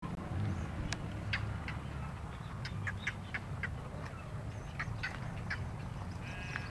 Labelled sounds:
Striated Heron (Butorides striata)
- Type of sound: song
- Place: Lagoa do finado Armando Machado, localizada entre o Alto Humaitá e Alto Fonseca no centro de Pão de Açúcar -Alagoas-Brasil., Brazil
- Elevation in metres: 200
- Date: 2012-05-01 8:40
- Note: fez barulho ao me vêr